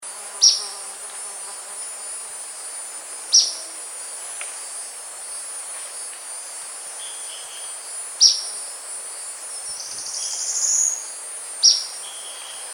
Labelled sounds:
Ornate Flycatcher (Myiotriccus ornatus)
- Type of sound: call
- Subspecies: stellatus
- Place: Finca Cuatro Rios, San Miguel de Los Bancos, Pichincha, Ecuador
- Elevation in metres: 800
- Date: 2001-07-11